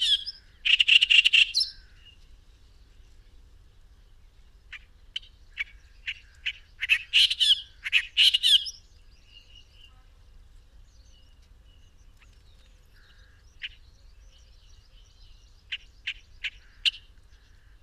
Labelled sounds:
Clamorous Reed Warbler (Acrocephalus stentoreus)
- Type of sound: song